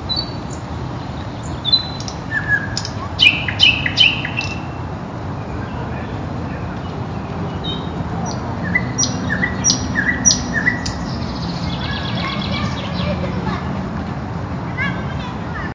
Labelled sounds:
Thrush Nightingale (Luscinia luscinia)
- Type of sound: song